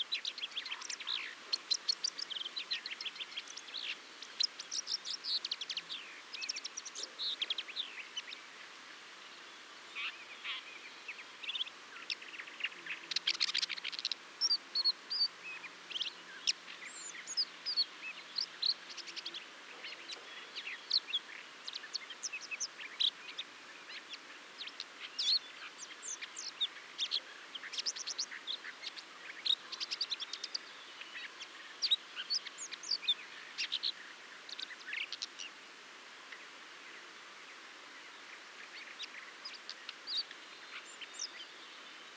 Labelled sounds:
Red-backed Shrike (Lanius collurio)
- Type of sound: song